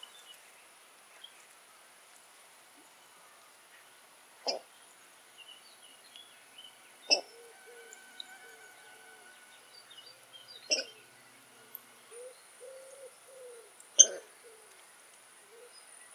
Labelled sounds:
Water Rail (Rallus aquaticus)
- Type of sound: call